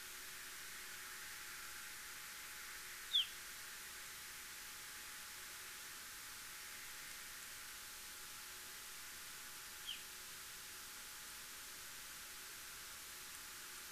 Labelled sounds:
Snow Bunting (Plectrophenax nivalis)
- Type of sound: nocturnal flight call
- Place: Saint-Vincent-sur-Jard, Vendée, Pays de la Loire, France
- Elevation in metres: 10
- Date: 2020-10-10 23:29
- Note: SM4 Gain 16 dB Pre-Amp 26 dB Editing : Noise Reduction